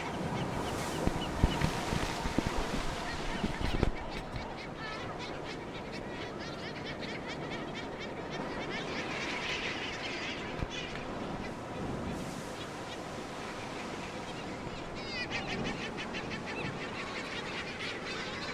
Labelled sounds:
Heermann's Gull (Larus heermanni)
- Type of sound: call